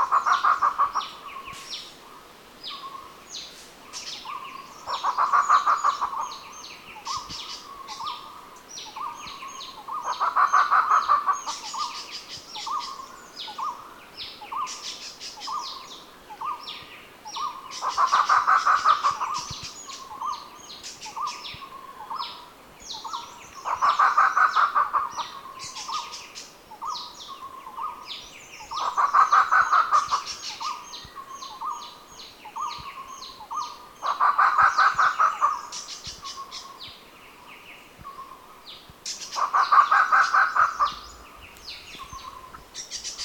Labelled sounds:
Grey Peacock-Pheasant (Polyplectron bicalcaratum)
- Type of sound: call